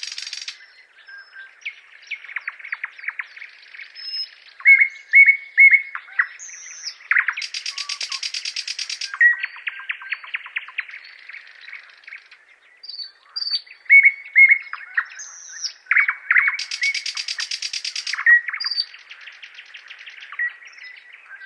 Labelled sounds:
Thrush Nightingale (Luscinia luscinia)
- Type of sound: song